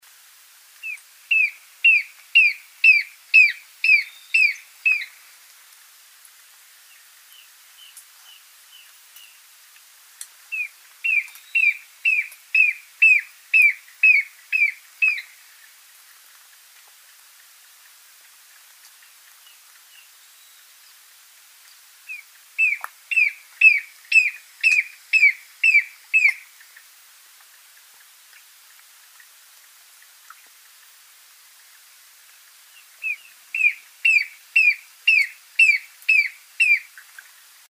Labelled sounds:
Narrow-billed Antwren (Formicivora iheringi)
- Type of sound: song
- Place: Boa Nova dry forest, Bahia, Brazil
- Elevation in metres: 950
- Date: 2011-08-04